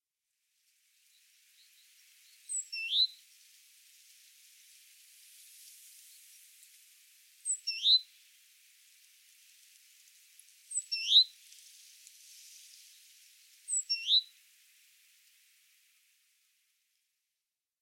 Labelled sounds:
Great Tit (Parus major)
- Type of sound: call
- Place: Gedser, Gedser bird observatory and ringing station (GFU), Denmark
- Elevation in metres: 0
- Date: 2013-03-20 07:30